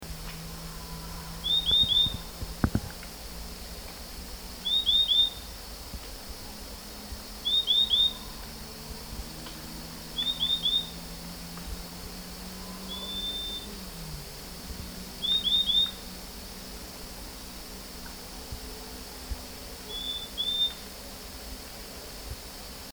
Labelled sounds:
Purple-throated Euphonia (Euphonia chlorotica)
- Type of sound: song
- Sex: female, male
- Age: adult
- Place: São José dos Campos, São Paulo, Brazil
- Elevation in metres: 550
- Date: 2022-07-15 16:30